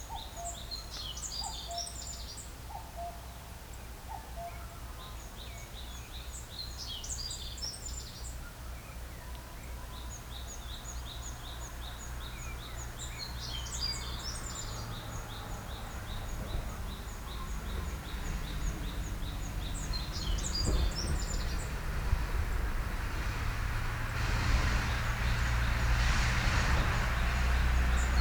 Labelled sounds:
Black-faced Bunting (Emberiza spodocephala)
- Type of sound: song